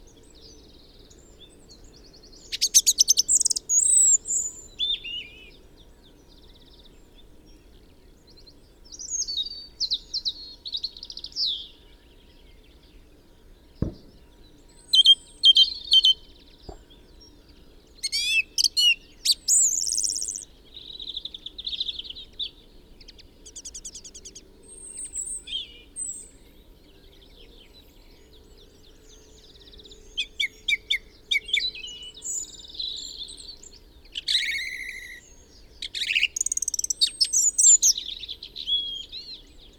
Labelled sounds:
Song Thrush (Turdus philomelos)
- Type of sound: song